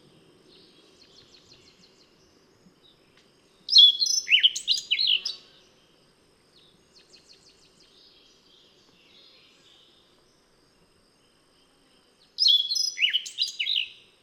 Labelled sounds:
Orange-billed Nightingale-Thrush (Catharus aurantiirostris)
- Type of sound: song